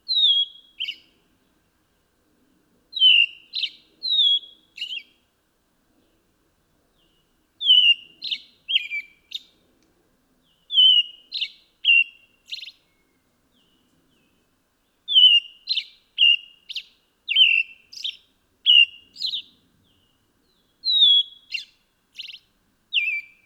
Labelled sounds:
American Robin (Turdus migratorius)
- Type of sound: song